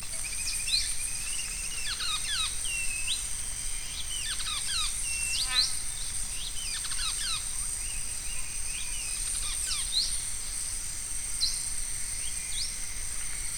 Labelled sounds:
Pink-throated Becard (Pachyramphus minor)
- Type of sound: song
- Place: Carajás, Salobo area, Pará, Brazil
- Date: 2005-01-19 16:00
- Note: ID certainty 100%. (Archiv. tape 356 side A track 33 seq. A)